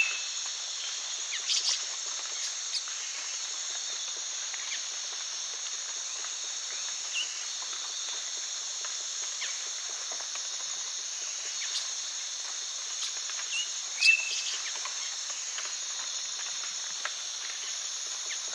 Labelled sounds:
Streaked Bulbul (Ixos malaccensis)
- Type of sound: call